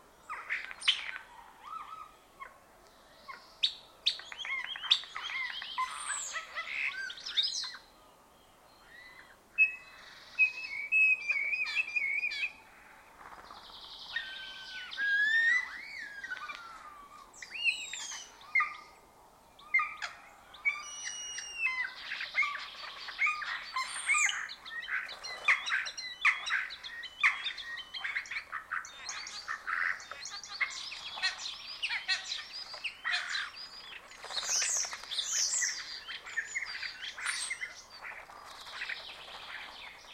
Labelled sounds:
Common Starling (Sturnus vulgaris)
- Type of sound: song